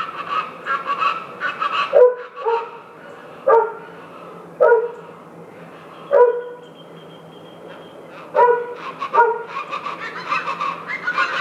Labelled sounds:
Plain Chachalaca (Ortalis vetula)
- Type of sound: song